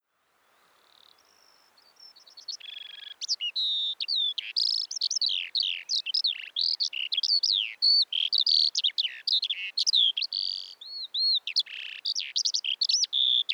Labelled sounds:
Eurasian Skylark (Alauda arvensis)
- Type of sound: song
- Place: Ilmatsalu, Tartu City, Tartu maakond, Estonia
- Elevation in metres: 50
- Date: 2021-06-02 09:30